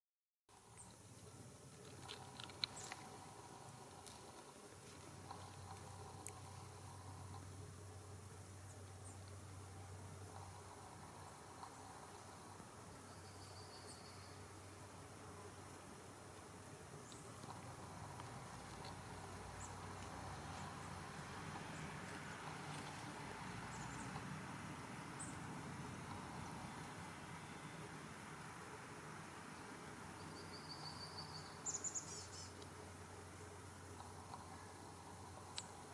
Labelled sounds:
Audubon's Warbler (Setophaga auduboni)
- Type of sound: song
- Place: Vancouver Island (near Victoria), Capital, British Columbia, Canada
- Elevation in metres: 160
- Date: 2021-06-26 12:30